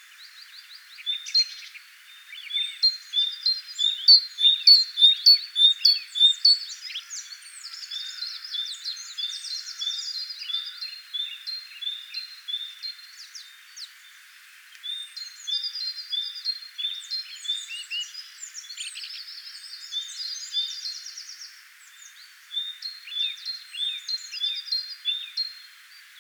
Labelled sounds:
Great Tit (Parus major)
- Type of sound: song